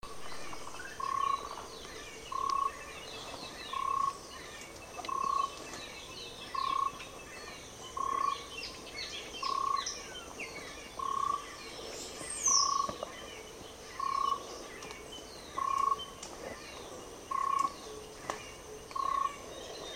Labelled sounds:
Red-rumped Tinkerbird (Pogoniulus atroflavus)
- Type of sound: call
- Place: Atewa Range, Ghana
- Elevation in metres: 800
- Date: 2018-03-28 09:00
- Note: the purring call, not the tooting series